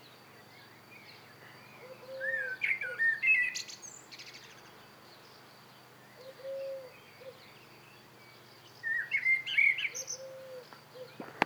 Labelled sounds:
Common Blackbird (Turdus merula)
- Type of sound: song